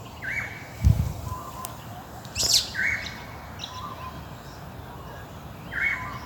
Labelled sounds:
Little Friarbird (Philemon citreogularis)
- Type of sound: call
- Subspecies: sordidus
- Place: Charles Darwin University, Darwin Municipality, Northern Territory, Australia
- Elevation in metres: 10
- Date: 2021-04-18 07:15
- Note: dawn call